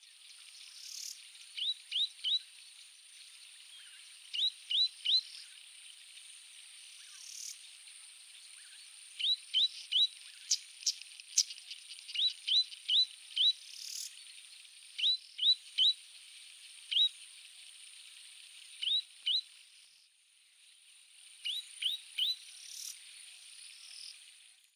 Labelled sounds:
Winding Cisticola (Cisticola marginatus)
- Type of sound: call, song
- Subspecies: amphilectus
- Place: Plaine du Sô, Abomey-Calavi, Benin
- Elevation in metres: 0
- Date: 2019-02-03 08:00
- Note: One ad. calling nearby, another singing further away; Slender-billed Weaver calling at 0:10